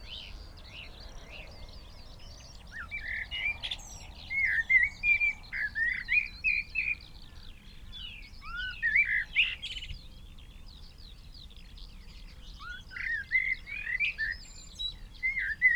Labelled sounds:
Common Blackbird (Turdus merula)